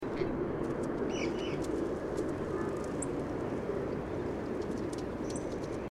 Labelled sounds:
Little Bunting (Emberiza pusilla)
- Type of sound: call
- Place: London Borough of Waltham Forest (near London), Greater London, England, United Kingdom
- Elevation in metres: 10
- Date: 2018-02-07 10:30